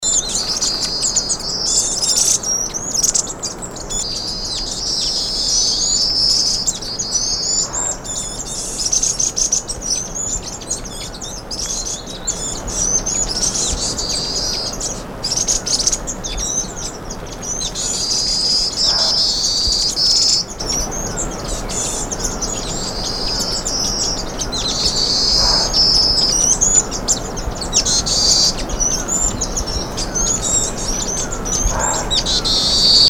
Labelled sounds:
Black-throated Parrotbill (Suthora nipalensis)
- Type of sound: call
- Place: Gedu, Chukha, Bhutan
- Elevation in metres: 1500
- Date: 2019-11-01 07:00